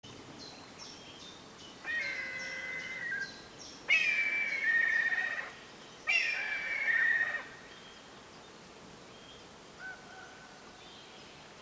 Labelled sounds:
Black Kite (Milvus migrans)
- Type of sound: call
- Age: adult
- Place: Siyava, Poretskiy Rayon, Chuvashia Republic, Russian Federation
- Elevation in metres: 80
- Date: 2023-07-09 05:00